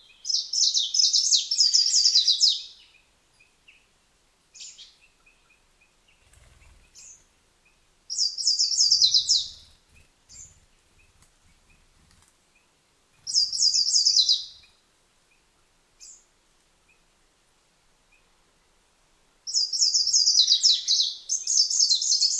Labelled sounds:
Greenish Warbler (Phylloscopus trochiloides)
- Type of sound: song